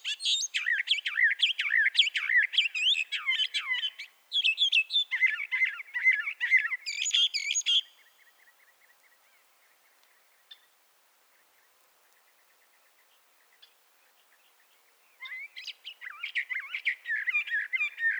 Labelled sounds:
Bendire's Thrasher (Toxostoma bendirei)
- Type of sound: song